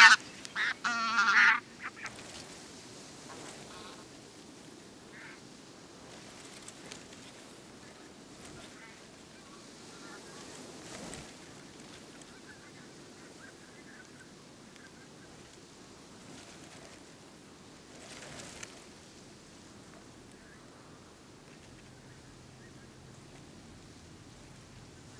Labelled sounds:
Pink-footed Goose (Anser brachyrhynchus)
- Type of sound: flight call